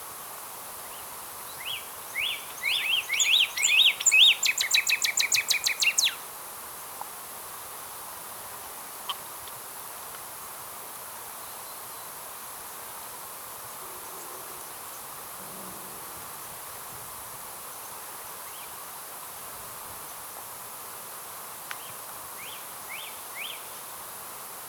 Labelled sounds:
Northern Cardinal (Cardinalis cardinalis)
- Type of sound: song